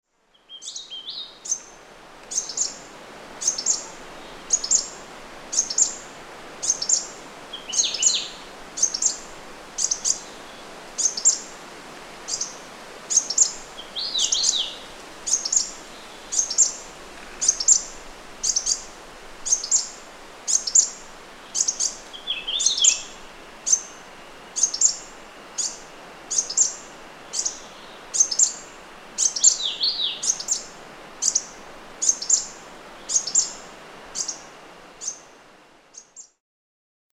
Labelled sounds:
Green-tailed Sunbird (Aethopyga nipalensis)
- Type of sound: song
- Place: Sapa, Vietnam
- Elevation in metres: 1800